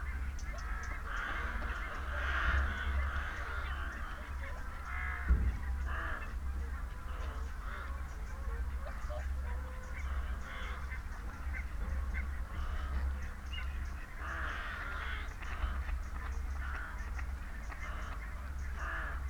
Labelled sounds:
Rook (Corvus frugilegus)